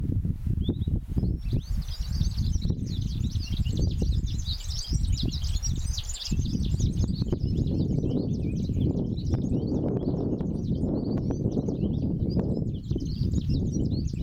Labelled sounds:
Cape Canary (Serinus canicollis)
- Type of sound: song
- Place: AlpineSwift trails, Naudesnek pass, Eastern Cape, South Africa
- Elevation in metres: 1900
- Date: 2018-11-02 14:30